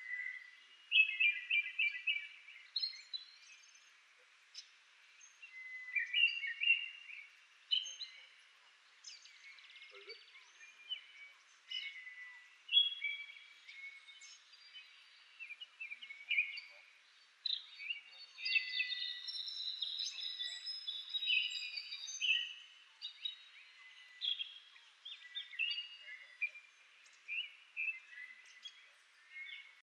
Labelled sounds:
Black Thrush (Turdus infuscatus)
- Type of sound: song